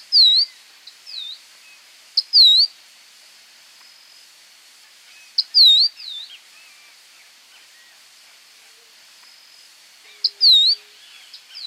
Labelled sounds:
Spot-tailed Nightjar (Hydropsalis maculicaudus)
- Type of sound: song